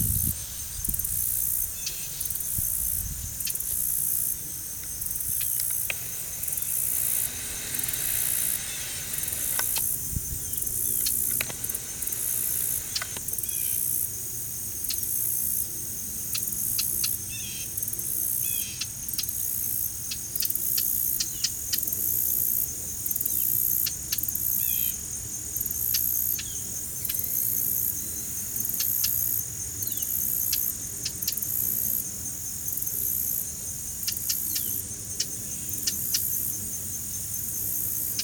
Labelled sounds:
Marsh Wren (Cistothorus palustris)
- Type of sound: call